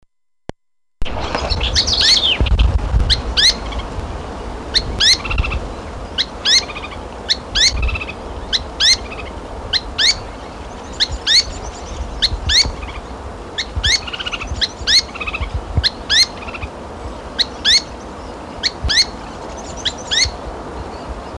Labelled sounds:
Apurimac Spinetail (Synallaxis courseni)
- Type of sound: song
- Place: Huanipaca Road, Peru
- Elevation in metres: 3325
- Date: 2008-08-16 10:50